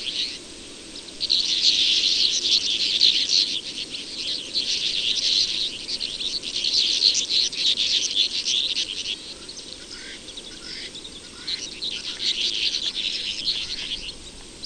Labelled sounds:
Preuss's Cliff Swallow (Petrochelidon preussi)
- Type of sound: call